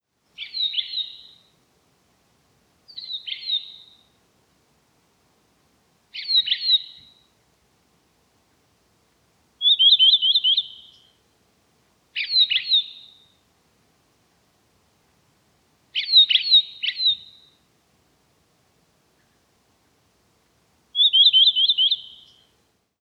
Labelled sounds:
Pine Grosbeak (Pinicola enucleator)
- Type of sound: call, song
- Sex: male
- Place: Bådahällan, Umeå Municipality, Västerbotten County, Sweden
- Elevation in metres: 0
- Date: 2023-01-23 08:00